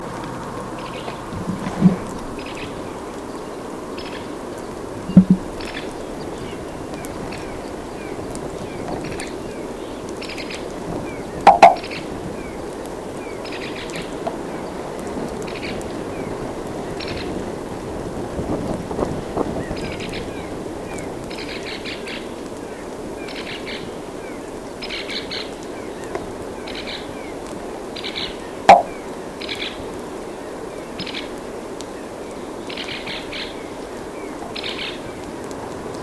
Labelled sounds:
White-headed Woodpecker (Leuconotopicus albolarvatus)
- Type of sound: call
- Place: Winston Springs, San Gabriel Mountains, Los Angeles County, California, United States
- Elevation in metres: 2000
- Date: 2016-04-09 13:07
- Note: Recorded in a broad canyon along a north-facing slope with incense cedar, sugar pine, white fir, Jeffrey pine, and canyon live oak. Conditions: overcast with light drizzle and light winds. The sounds of water dripping onto the parabola are audible. Equipment: Sony PCM-M10 recorder, Sennheiser ME62 microphone, and a Telinga 22 inch parabola. Modifications to the file: cropped